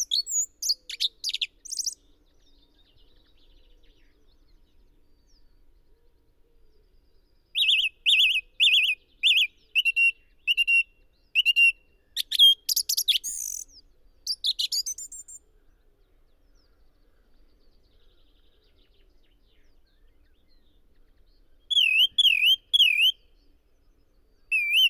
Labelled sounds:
Song Thrush (Turdus philomelos)
- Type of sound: song